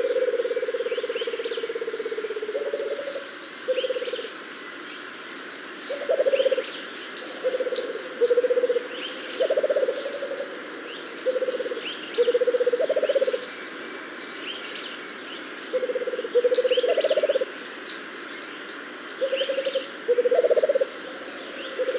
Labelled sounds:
Rufous-capped Motmot (Baryphthengus ruficapillus)
- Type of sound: song